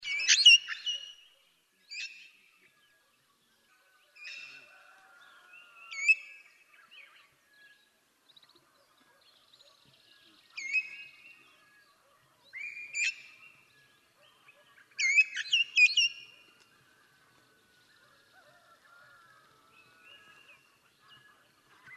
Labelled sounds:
Cape Parrot (Poicephalus robustus)
- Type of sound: call
- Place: Creighton area, Kwazulu-Natal, South Africa
- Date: 2014-10-29 06:00